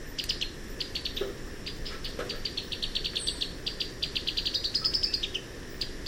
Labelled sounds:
Elegant Sunbird (Aethopyga duyvenbodei)
- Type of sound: call
- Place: Tamako, Kabupaten Kepulauan Sangihe, Sulawesi Utara, Indonesia
- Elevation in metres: 550
- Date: 2017-07-25 09:30